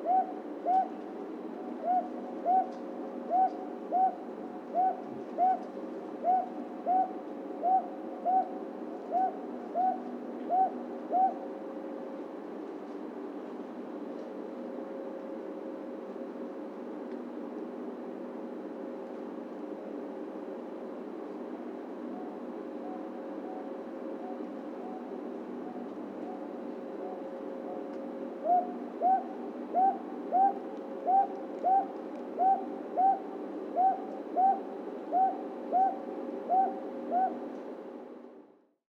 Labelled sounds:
Northern Boobook (Ninox japonica)
- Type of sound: song